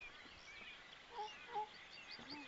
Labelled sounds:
Northern Raven (Corvus corax)
- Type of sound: call
- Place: Poretskiy rayon, Chuvashia, Russian Federation
- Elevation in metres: 70
- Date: 2013-06-09 09:00